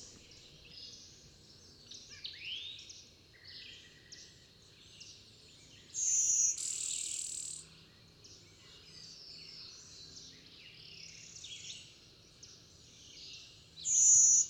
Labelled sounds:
White-eyed Vireo (Vireo griseus)
- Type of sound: song